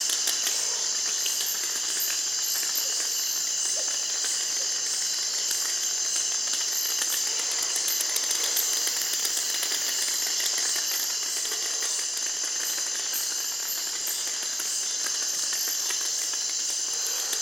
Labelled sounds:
Oilbird (Steatornis caripensis)
- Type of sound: call
- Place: Reserva Natural Cañon del Río Claro “ El Refugio”, Antioquia, Colombia
- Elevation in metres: 350
- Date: 2012-09-06 20:30
- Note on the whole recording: En cueva.Reference:OHM100_0187